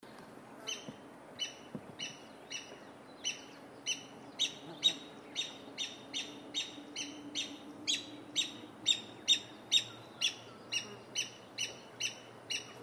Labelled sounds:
Crowned Hornbill (Lophoceros alboterminatus)
- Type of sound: call
- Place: Grahamstown, Western District, Eastern Cape, South Africa
- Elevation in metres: 420
- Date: 2017-01-29 16:00
- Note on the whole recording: Bird heard calling along a river covered in dense bush in summer